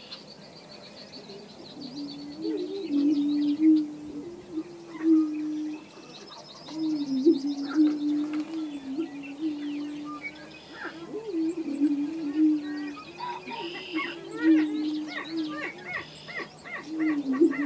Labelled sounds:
Greater Prairie Chicken (Tympanuchus cupido)
- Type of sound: song